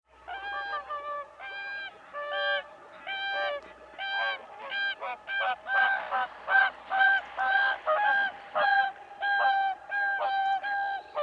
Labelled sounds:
Whooper Swan (Cygnus cygnus)
- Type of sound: call
- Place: Ryholm, Västergötland, Sweden
- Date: 2009-04-23
- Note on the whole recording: calls from a resting flock on migration